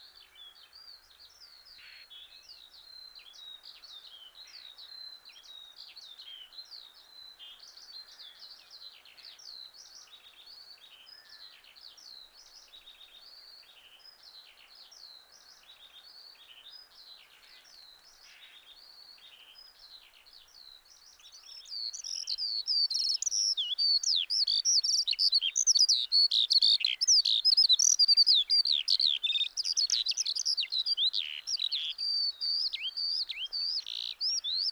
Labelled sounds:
Eurasian Skylark (Alauda arvensis)
- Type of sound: song